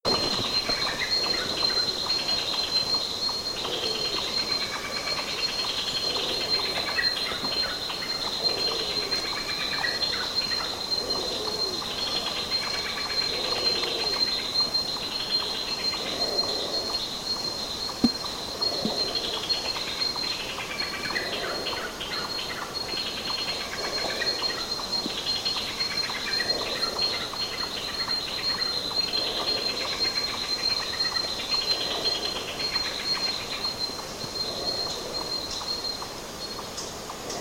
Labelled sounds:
Forest Robin (Stiphrornis erythrothorax)
- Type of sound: song
- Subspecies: xanthogaster
- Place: Budongo Forest, Uganda
- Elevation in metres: 1100
- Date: 2017-05-18 09:00